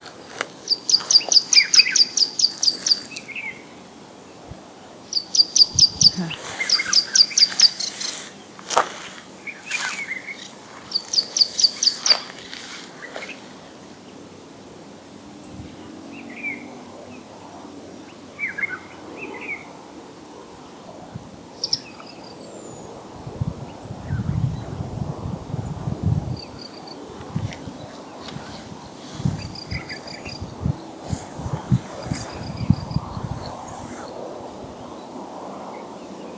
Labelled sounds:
Drakensberg Prinia (Prinia hypoxantha)
- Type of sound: call
- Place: Creighton, East Griqualand, KwaZulu-Natal, South Africa
- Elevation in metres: 1500
- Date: 2014-08-09 09:30